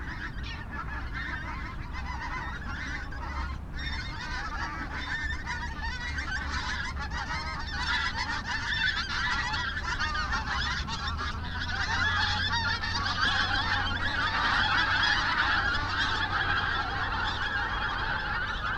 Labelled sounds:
Pink-footed Goose (Anser brachyrhynchus)